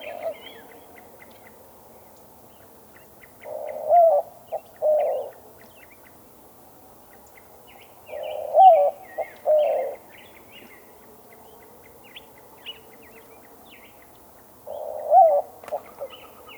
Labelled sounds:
White-winged Dove (Zenaida asiatica)
- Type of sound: song